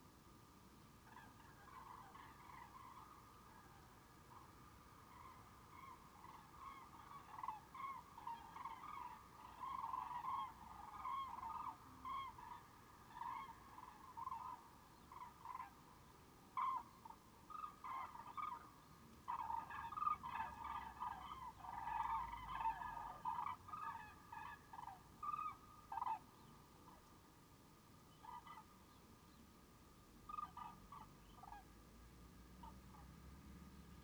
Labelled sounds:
Common Crane (Grus grus)
- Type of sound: nocturnal flight call
- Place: Arrondissement de Cosne-Cours-sur-Loire (near Arbourse), Nièvre, Bourgogne-Franche-Comté, France
- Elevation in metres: 280
- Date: 2024-02-11 19:43